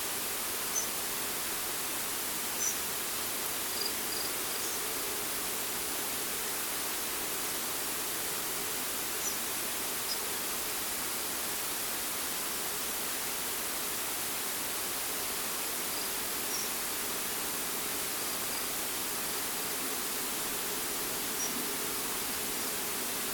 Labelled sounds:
European Pied Flycatcher (Ficedula hypoleuca)
- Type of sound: flight call, nocturnal flight call
- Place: Cabranosa, Sagres, Vila do Bispo, Faro, Portugal
- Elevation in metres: 60
- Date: 2020-09-14 02:30